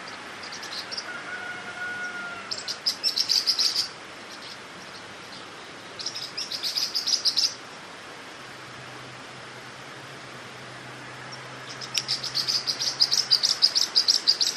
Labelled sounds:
Pacific Parrotlet (Forpus coelestis)
- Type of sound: song